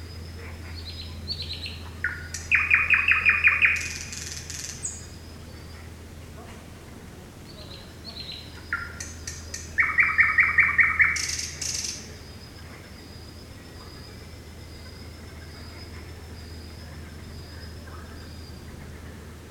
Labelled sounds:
Thrush Nightingale (Luscinia luscinia)
- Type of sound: song